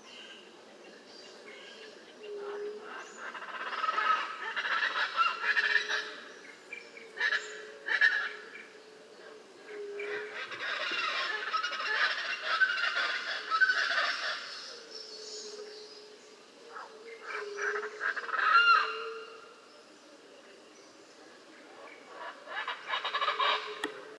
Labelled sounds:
Rufous-bellied Chachalaca (Ortalis wagleri)